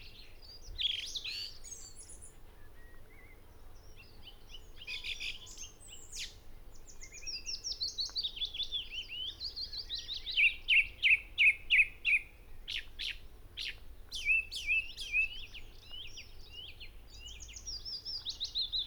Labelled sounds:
Song Thrush (Turdus philomelos)
- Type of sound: song